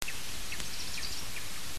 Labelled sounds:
Citrine Warbler (Myiothlypis luteoviridis)
- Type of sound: song
- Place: Lepipuerto, Serrania de los Yariguies, Colombia
- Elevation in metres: 2900